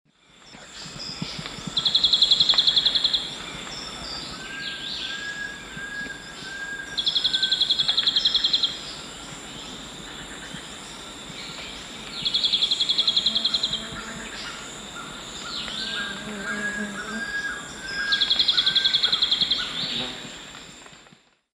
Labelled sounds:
Tropical Gnatcatcher (Polioptila plumbea)
- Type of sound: song
- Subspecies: parvirostris
- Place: Orellana: 'Maxus' road km 37 (27 km SSE Pompeya), Ecuador
- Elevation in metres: 275